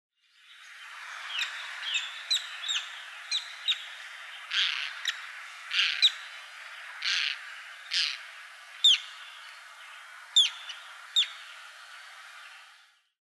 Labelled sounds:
Roseate Tern (Sterna dougallii)
- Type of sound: flight call
- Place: Marathon, Monroe, Florida, United States
- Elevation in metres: 0
- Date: 2013-06-12 09:29